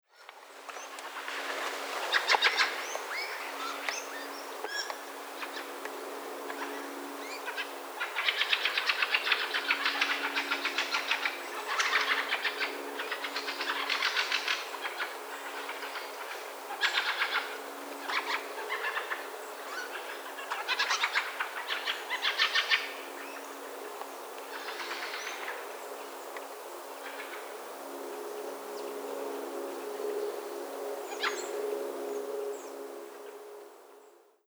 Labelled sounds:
Fieldfare (Turdus pilaris)
- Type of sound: flight call
- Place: Naturpark Stromberg-Heuchelberg, Baden-Württemberg, Germany
- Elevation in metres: 420
- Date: 2015-01-04
- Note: At least 40 birds in low flight over mixed forest. Late afternoon